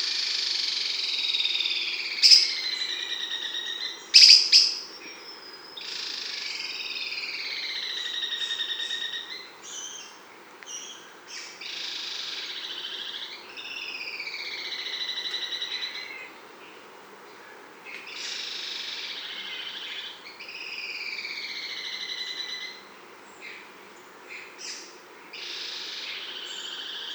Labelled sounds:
Rufous-breasted Leaftosser (Sclerurus scansor)